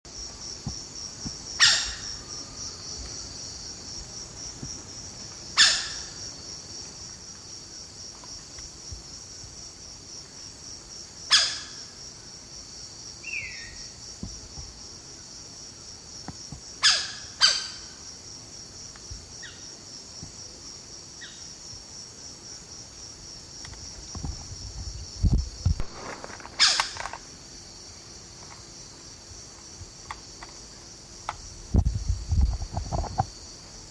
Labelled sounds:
Black-necked Red Cotinga (Phoenicircus nigricollis)
- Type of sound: call
- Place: Explornapo Lodge, Napo River, Loreto, Peru
- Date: 2006-02-19